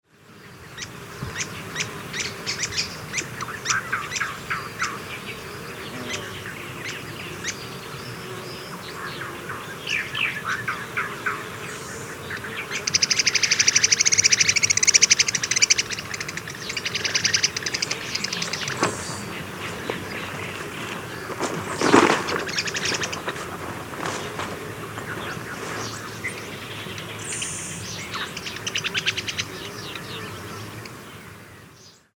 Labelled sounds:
Necklaced Spinetail (Synallaxis stictothorax)
- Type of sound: call
- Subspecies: stictothorax
- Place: Guayas: 3 km E Pacoa Beach, Ecuador
- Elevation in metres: 10
- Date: 2002-03-10 11:30